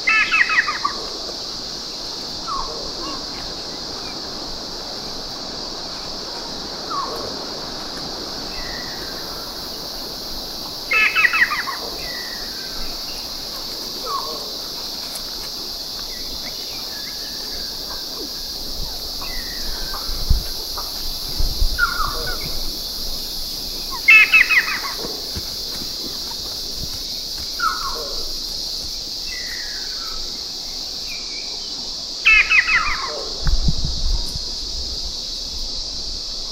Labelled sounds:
Giant Coua (Coua gigas)
- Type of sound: song